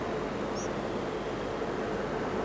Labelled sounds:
European Pied Flycatcher (Ficedula hypoleuca)
- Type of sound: nocturnal flight call
- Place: Plaça Vila VNG - Catalunya, Spain
- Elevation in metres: 20
- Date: 2022-08-24 04:42